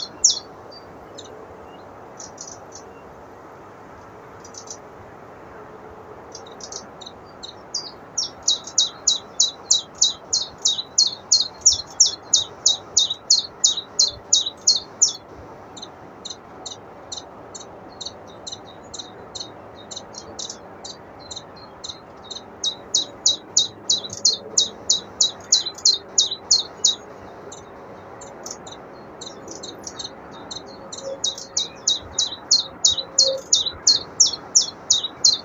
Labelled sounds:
Common Chiffchaff (Phylloscopus collybita)
- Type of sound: song